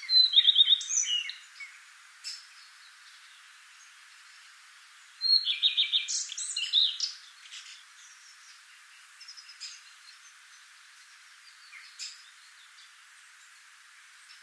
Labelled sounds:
Common Redstart (Phoenicurus phoenicurus)
- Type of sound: Song